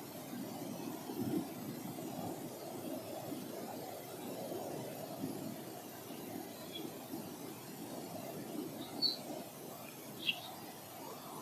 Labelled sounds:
Eurasian Tree Sparrow (Passer montanus)